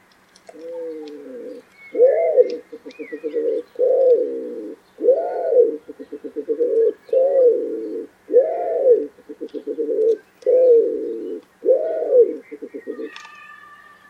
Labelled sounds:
Common Wood Pigeon (Columba palumbus)
- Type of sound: call
- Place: Berlin-Kreuzberg, Germany
- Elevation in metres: 40
- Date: 2022-06-30 09:00